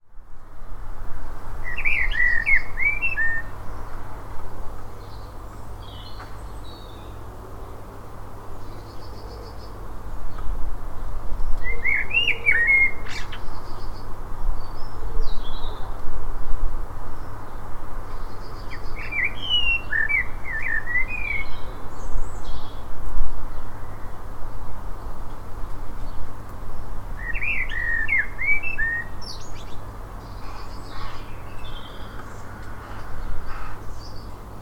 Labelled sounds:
Common Blackbird (Turdus merula)
- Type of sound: song
- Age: adult
- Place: Great Britain (in Littleover, Derby), United Kingdom
- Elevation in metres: 100
- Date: 2021-04-23 11:00
- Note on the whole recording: Suburban garden habitat. Bird sings from a concealed position in a hedge, around 5 metres from microphone. Sunny conditions w/ ambient temperature of ca. 15°C. Recording amplified, and treated with slight high-pass filter to remove low traffic noise